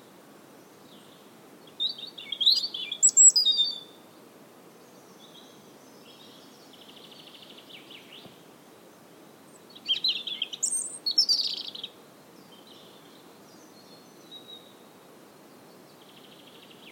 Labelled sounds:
European Robin (Erithacus rubecula)
- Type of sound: song